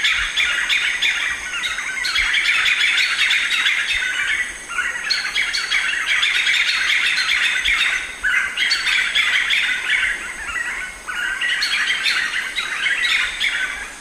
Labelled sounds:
White-fronted Nunbird (Monasa morphoeus)
- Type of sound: song